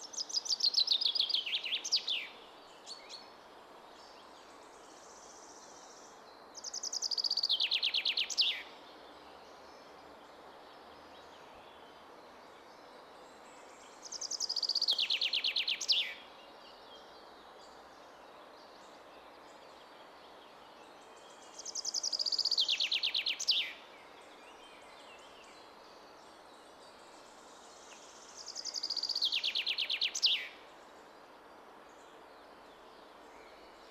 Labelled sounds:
Common Chaffinch (Fringilla coelebs)